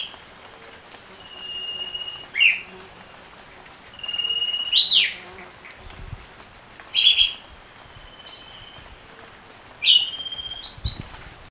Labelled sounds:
Black-hooded Thrush (Turdus olivater)
- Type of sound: song